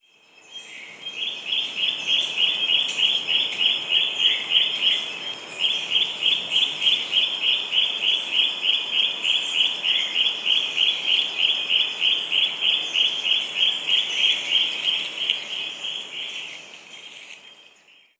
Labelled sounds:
Sharpe's Apalis (Apalis sharpii)
- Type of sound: alarm call
- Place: Gola Rainforest NP, Sierra Leone
- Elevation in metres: 280
- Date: 2023-02-02 09:18